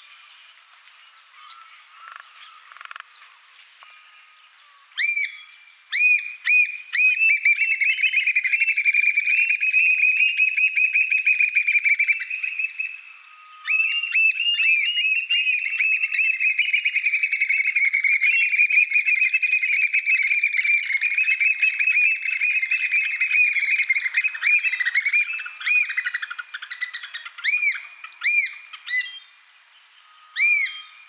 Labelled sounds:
Black Oystercatcher (Haematopus bachmani)
- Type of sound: call